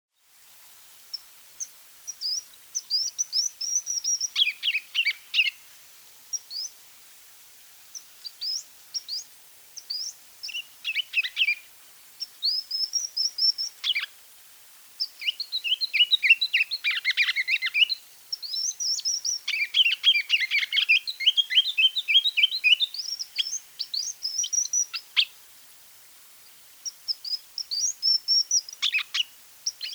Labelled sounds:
Ruby-crowned Kinglet (Corthylio calendula)
- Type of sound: song
- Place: Marron Valley Rd, Dulzura, San Diego County, California, United States
- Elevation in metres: 360
- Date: 2022-02-25 06:43